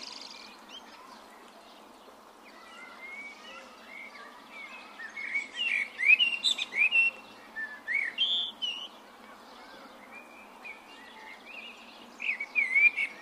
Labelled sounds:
Common Blackbird (Turdus merula)
- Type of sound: song